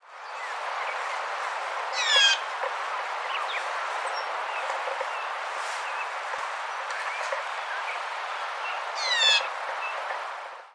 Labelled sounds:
Blue Jay (Cyanocitta cristata)
- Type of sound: call
- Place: Biddeford Beach (East Point Sanctuary), York County, Maine, United States
- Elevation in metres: 10
- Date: 2017-06-07 10:59